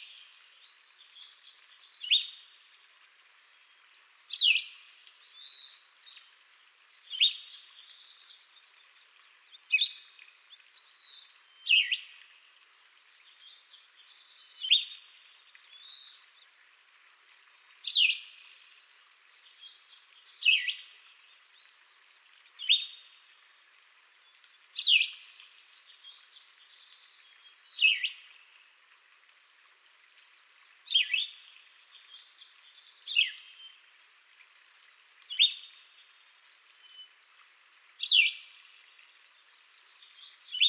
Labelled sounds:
Plumbeous Vireo (Vireo plumbeus)
- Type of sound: song